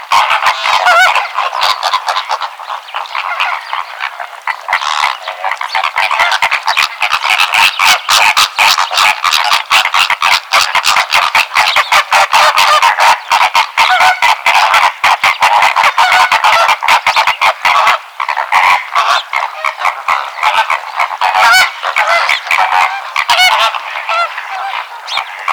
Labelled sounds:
Greater Flamingo (Phoenicopterus roseus)